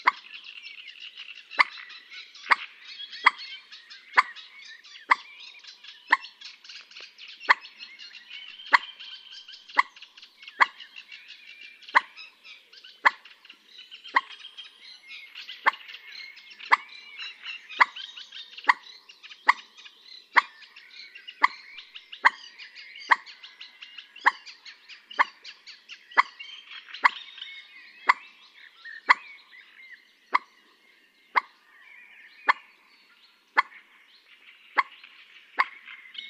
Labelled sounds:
Common Moorhen (Gallinula chloropus)
- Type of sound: song